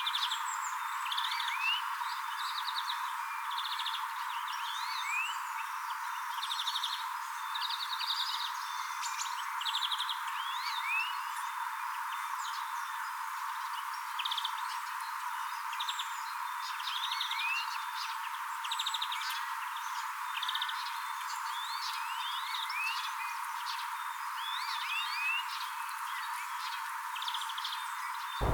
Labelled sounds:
European Greenfinch (Chloris chloris)